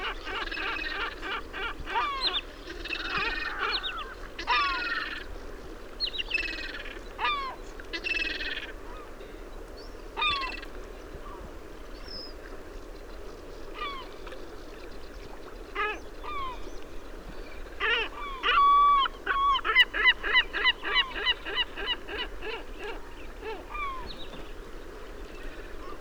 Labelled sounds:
European Herring Gull (Larus argentatus)